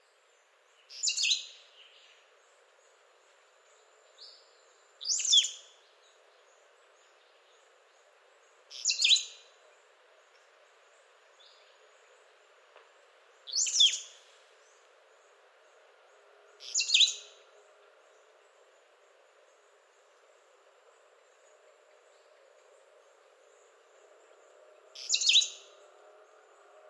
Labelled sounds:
Buff-banded Thicketbird (Cincloramphus bivittatus)
- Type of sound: song
- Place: Camplong Forest Patch, West Timor, Indonesia
- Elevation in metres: 240
- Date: 2017-06-11 08:30